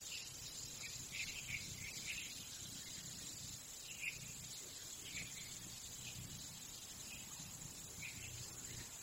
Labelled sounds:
Blue-throated Bee-eater (Merops viridis)
- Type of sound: call
- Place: Fraser's Hill, Pahang, Malaysia
- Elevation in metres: 1200
- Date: 2015-03-18 09:30